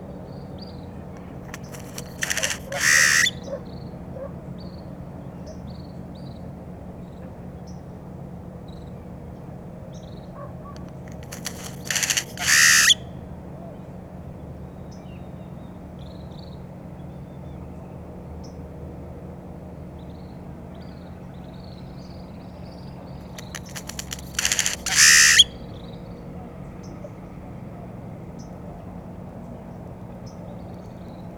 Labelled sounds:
Great-tailed Grackle (Quiscalus mexicanus)
- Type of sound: call, song
- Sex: male
- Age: adult
- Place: Localidad Reserva Estatal El Palmar--Santuario de los Flamencos, Mexico
- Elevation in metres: 0
- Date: 2024-02-10 08:30